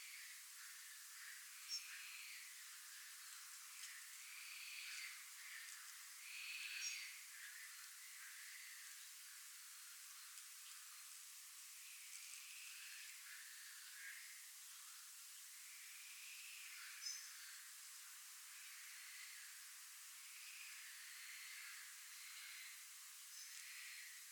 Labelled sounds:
Spotted Flycatcher (Muscicapa striata)
- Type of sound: flight call
- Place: Maarn, Utrechtse Heuvelrug, Utrecht, Netherlands
- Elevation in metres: 10
- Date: 2018-05-26 02:00